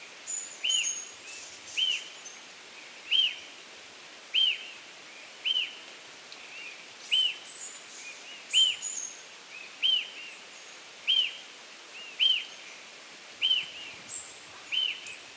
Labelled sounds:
Chilean Elaenia (Elaenia chilensis)